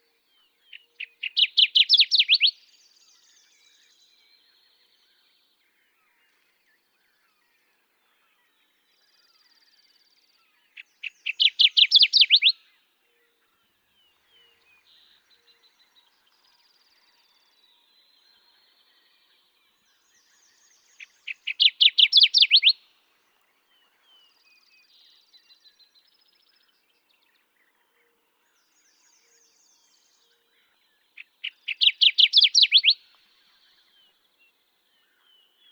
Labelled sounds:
Kirtland's Warbler (Setophaga kirtlandii)
- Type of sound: song